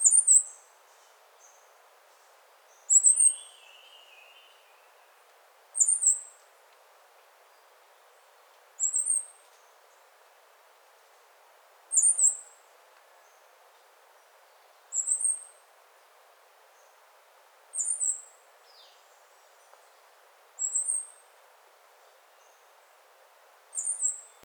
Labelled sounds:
Wrenthrush (Zeledonia coronata)
- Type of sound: song